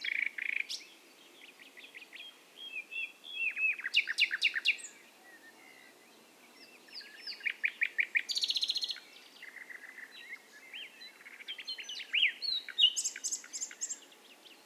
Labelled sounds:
Common Nightingale (Luscinia megarhynchos)
- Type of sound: song